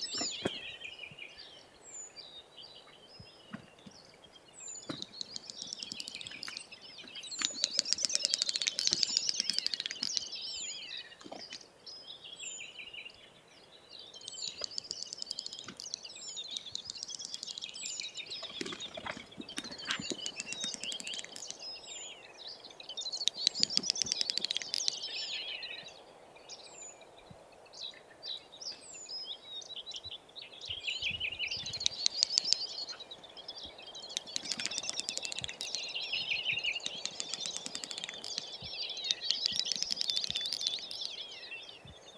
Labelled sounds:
Great Snipe (Gallinago media)
- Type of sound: lekking display male